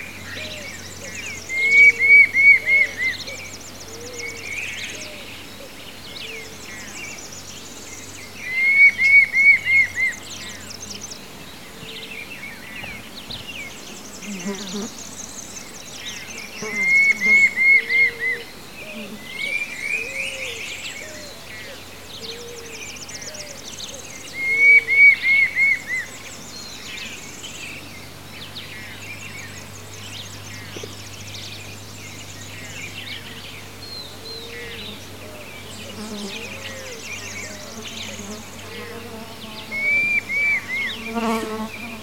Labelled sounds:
Red-billed Scythebill (Campylorhamphus trochilirostris)
- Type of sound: song